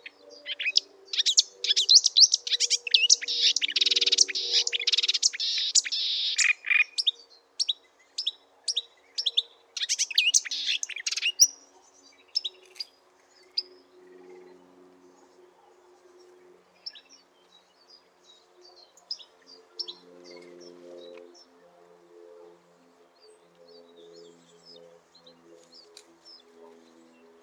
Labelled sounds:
Marsh Warbler (Acrocephalus palustris)
- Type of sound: song